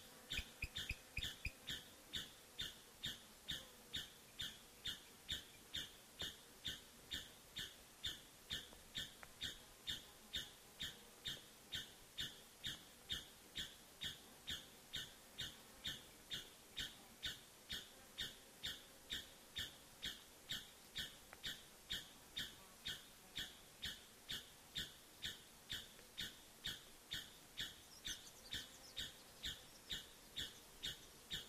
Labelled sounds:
Neblina Tapaculo (Scytalopus altirostris)
- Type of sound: song